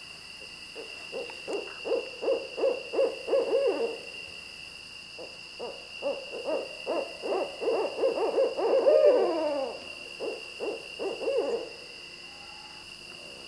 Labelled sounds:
Barred Owl (Strix varia)
- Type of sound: call